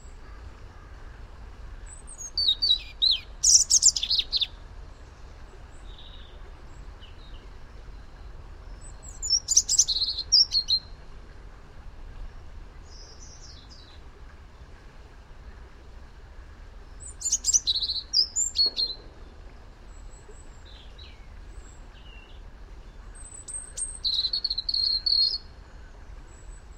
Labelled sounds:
European Robin (Erithacus rubecula)
- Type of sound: song